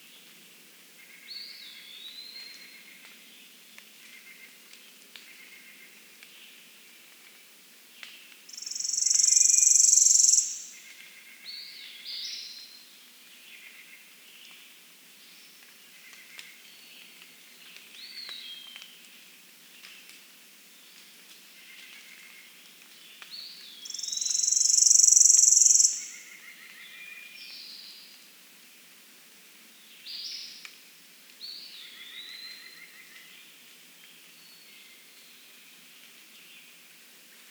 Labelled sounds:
Worm-eating Warbler (Helmitheros vermivorum)
- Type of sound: song